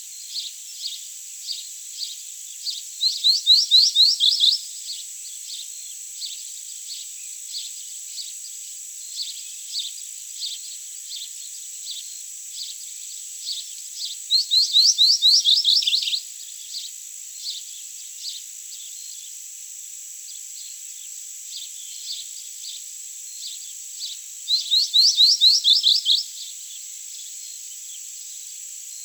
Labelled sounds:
Cinnamon-rumped Seedeater (Sporophila torqueola)
- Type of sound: song